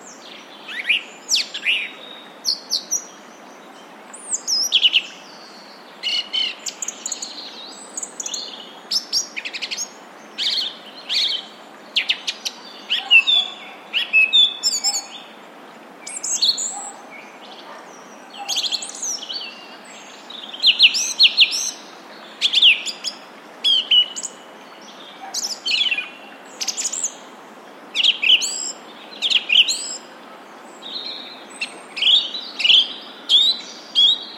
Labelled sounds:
Song Thrush (Turdus philomelos)
- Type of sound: song